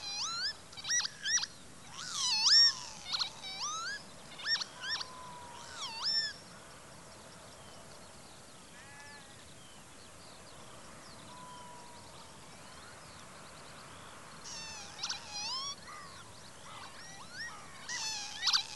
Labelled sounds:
Northern Lapwing (Vanellus vanellus)
- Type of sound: nocturnal flight call